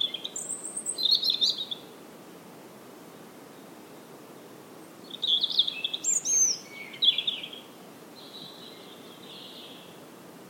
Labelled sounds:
European Robin (Erithacus rubecula)
- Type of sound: song